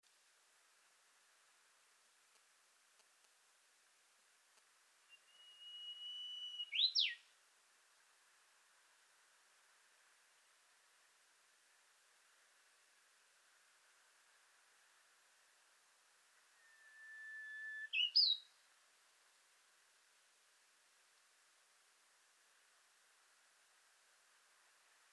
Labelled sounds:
Brown-flanked Bush Warbler (Horornis fortipes)
- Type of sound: song
- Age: adult
- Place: Big Jinshan Island, Shanghai, China
- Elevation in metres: 40
- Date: 2018-05-09 11:00